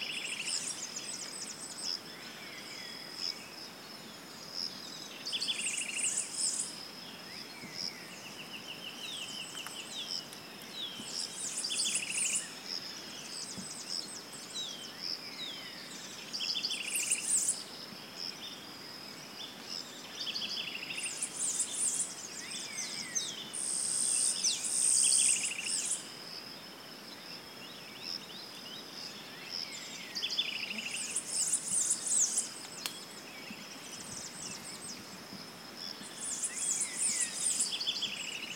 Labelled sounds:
Yellow-browed Sparrow (Ammodramus aurifrons)
- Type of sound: song